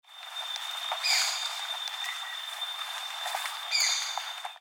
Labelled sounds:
Grey-throated Barbet (Gymnobucco bonapartei)
- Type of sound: call
- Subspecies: cinereiceps
- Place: Main Road, Kakamega Forest, Kenya
- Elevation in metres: 1600
- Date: 2017-12-04 17:30